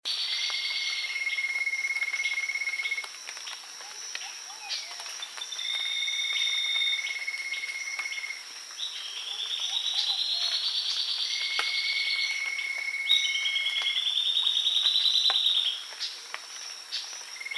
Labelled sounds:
Trilling Gnatwren (Ramphocaenus melanurus)
- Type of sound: call, song
- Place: Jeberos, ca 3 km SE, Loreto dept., Peru
- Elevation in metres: 160
- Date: 2001-06-15 06:00
- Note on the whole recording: Response to playback (song and 'chirt' note) from an individual perched about 4-7m up in midstory of forest over blackwater stream